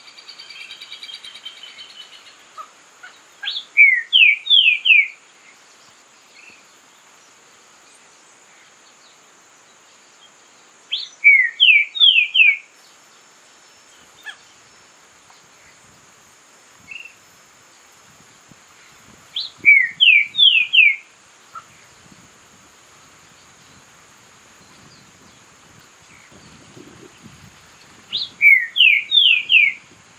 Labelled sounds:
Green-winged Saltator (Saltator similis)
- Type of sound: song